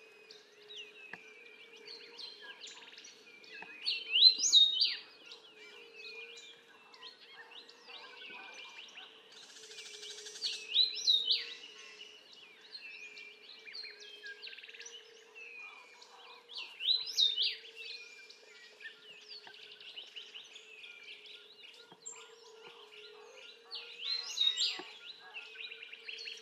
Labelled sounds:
Happy Wren (Pheugopedius felix)